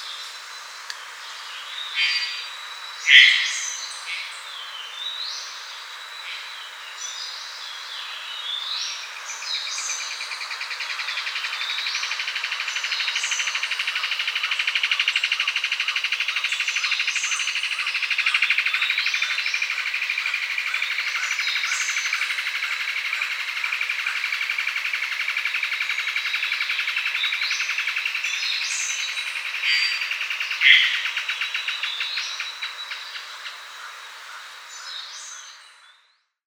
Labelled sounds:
Ruddy Woodcreeper (Dendrocincla homochroa)
- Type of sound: song